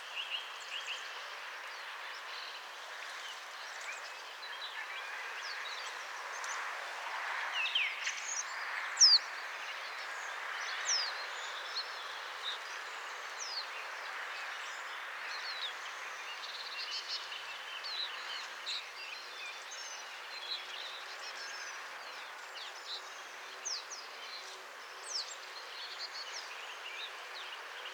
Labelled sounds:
Water Pipit (Anthus spinoletta)
- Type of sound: flight call